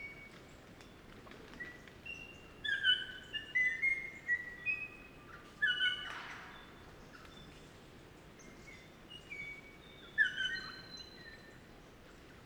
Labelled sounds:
Crimson Rosella (Platycercus elegans)